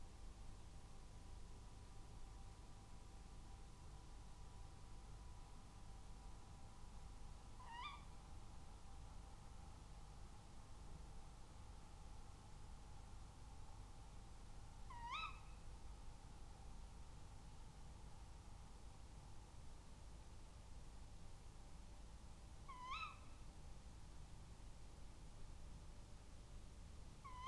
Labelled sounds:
Tawny Owl (Strix aluco)
- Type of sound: call